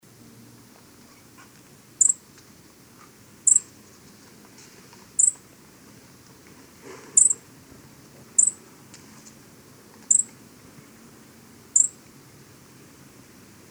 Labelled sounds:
Sapphire-vented Puffleg (Eriocnemis luciani)
- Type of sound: call
- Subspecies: luciani
- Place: Pichincha: Pasochoa, Ecuador
- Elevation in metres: 3260
- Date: 1993-02-21 16:50